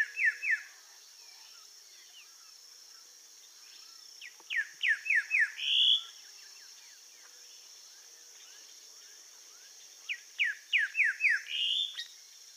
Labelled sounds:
Blue-grey Saltator (Saltator coerulescens)